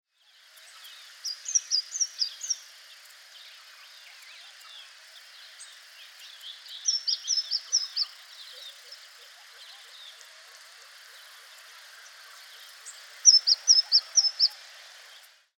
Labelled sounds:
Mistletoebird (Dicaeum hirundinaceum)
- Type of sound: song
- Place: Karumba, Carpentaria Shire, Queensland, Australia
- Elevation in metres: 0
- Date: 2022-02-03 08:00